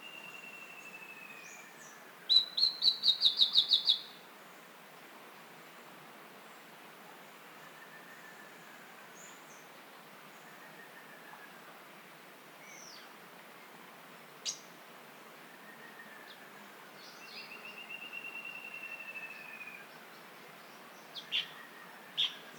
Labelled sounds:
Dull-mantled Antbird (Sipia laemosticta)
- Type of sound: Loudsong and calls